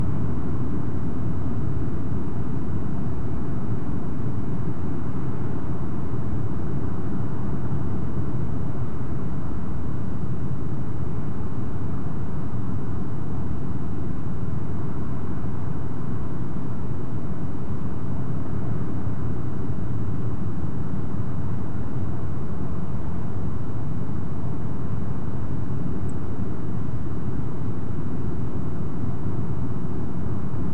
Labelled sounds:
Song Thrush (Turdus philomelos)
- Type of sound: nocturnal flight call
- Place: Tory Island, County Donegal, County Donegal, Ireland
- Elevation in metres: 10
- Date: 2021-10-27 03:00